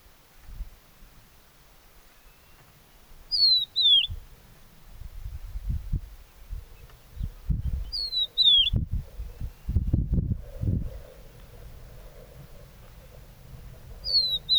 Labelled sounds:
Rufous-naped Lark (Mirafra africana)
- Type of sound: song